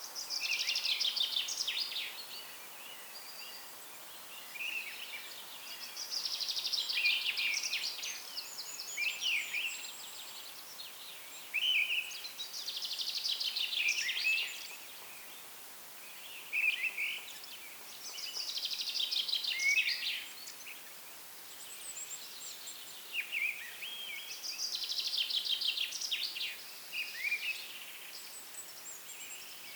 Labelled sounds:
Mistle Thrush (Turdus viscivorus)
- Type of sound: song